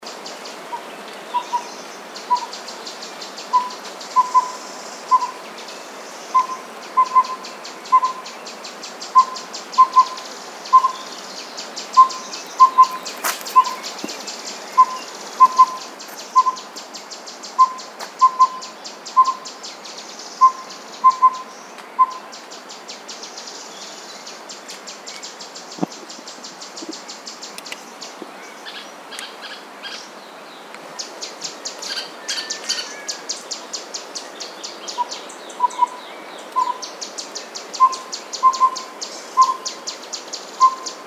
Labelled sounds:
Collared Owlet (Taenioptynx brodiei)
- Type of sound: song
- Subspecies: brodiei
- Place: Wawu Shan (entrance road), Sichuan, China
- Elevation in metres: 1700
- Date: 2006-04-30 11:00